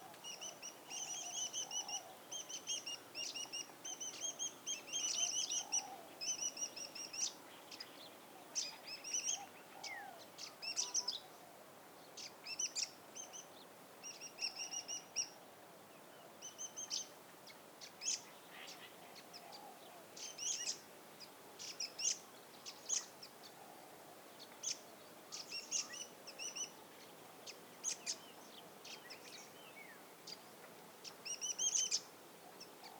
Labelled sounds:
Grey-breasted Prinia (Prinia hodgsonii)
- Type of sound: begging call, call
- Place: Bagan temples, Myanmar
- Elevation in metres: 80
- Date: 2020-03-09 08:56
- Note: Seen as "prinias". No visual identification on species level. Two different calls - possibly begging call (juv) and call of adults